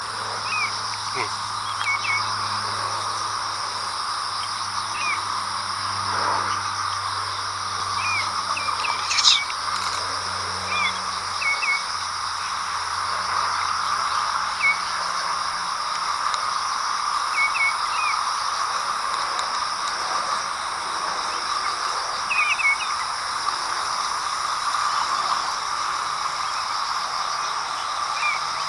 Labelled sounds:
Nordmann's Greenshank (Tringa guttifer)
- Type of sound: call
- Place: Fujimae Tidal Flat, Tobishima-mura, Ama-gun, Aichi Prefecture, Japan
- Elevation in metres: 0
- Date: 2016-09-25 16:30